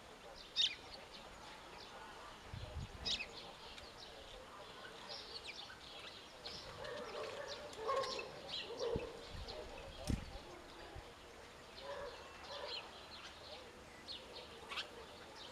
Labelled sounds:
Eurasian Tree Sparrow (Passer montanus)